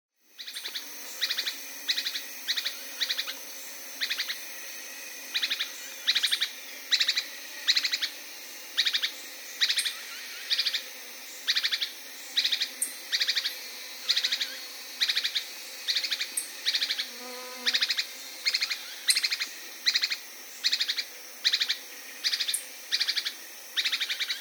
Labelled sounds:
Spix's Spinetail (Synallaxis spixi)
- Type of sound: song
- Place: Fazenda montes claros, Sao Jose dos Campos, state of Sao Paulo, Brazil
- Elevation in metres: 700
- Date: 2013-03-03 10:30